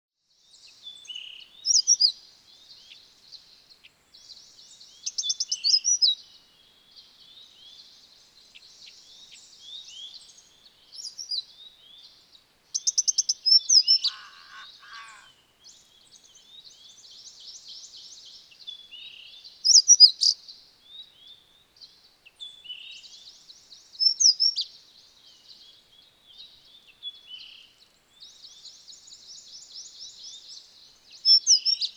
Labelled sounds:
Slaty-blue Flycatcher (Ficedula tricolor)
- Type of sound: song
- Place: Lidder Valley, Aru to Lidderwat, Jammu and Kashmir, India
- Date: 2019-06-21 6:38